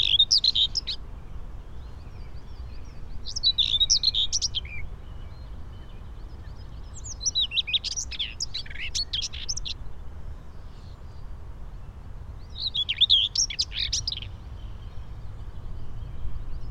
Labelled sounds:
Common Whitethroat (Curruca communis)